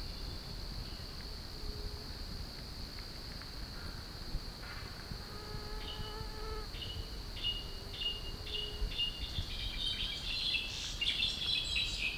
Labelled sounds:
Brown-backed Solitaire (Myadestes occidentalis)
- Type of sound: song